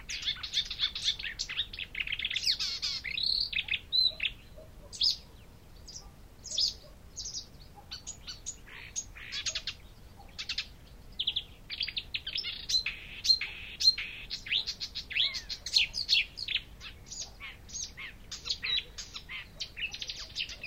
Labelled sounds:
Marsh Warbler (Acrocephalus palustris)
- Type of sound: song